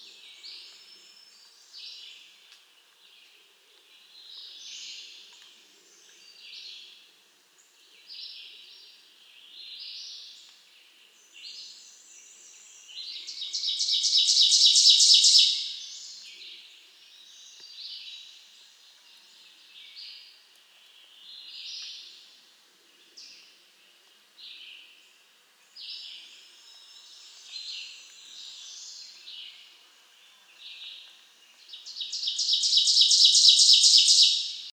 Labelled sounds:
Ovenbird (Seiurus aurocapilla)
- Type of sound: song